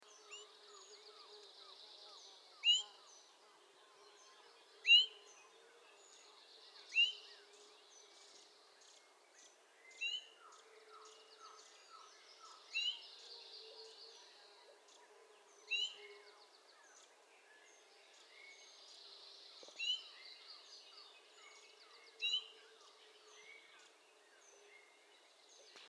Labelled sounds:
Swainson's Thrush (Catharus ustulatus)
- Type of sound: call
- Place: Reserva de la Chara Pinta (Tufted Jay Preserve), Sinaloa, Mexico
- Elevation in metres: 2100
- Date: 2019-04-21 06:27
- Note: not seen; interesting how the shape of the upper note varies from the lower note and between calls; more of a wee than a pwut?; wintering or migrating (probably) bird